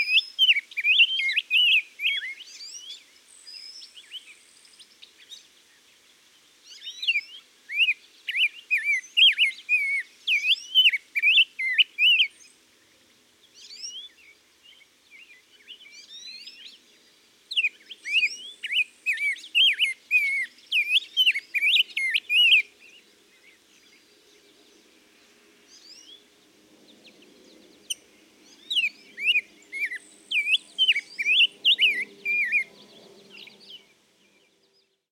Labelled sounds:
Rose-breasted Grosbeak (Pheucticus ludovicianus)
- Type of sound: song